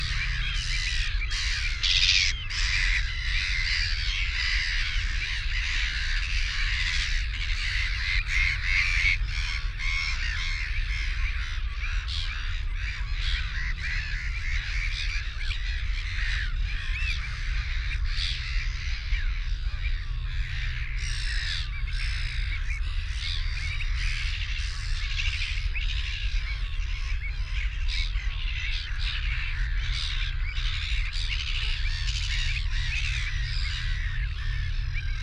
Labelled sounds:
Black-headed Gull (Chroicocephalus ridibundus)
- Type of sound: call, flight call
- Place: Suffolk Coastal District, Suffolk, England, United Kingdom
- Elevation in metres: 0
- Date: 2004-04-04 05:15
- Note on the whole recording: Black-headed gull calls soundscape ... Belpers Lagoon ... RSPB Havergate Island ... not filtered ... parabolic ... background noise